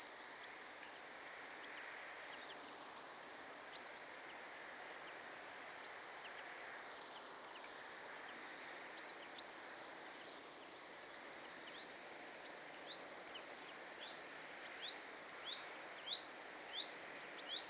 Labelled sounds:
Western Yellow Wagtail (Motacilla flava)
- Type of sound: flight call
- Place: Davron, Yvelines, Île-de-France, France
- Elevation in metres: 110
- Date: 2021-10-07 08:00